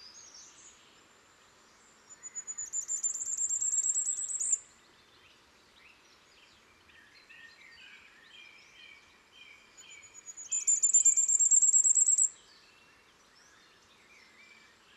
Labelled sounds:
Common Firecrest (Regulus ignicapilla)
- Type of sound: song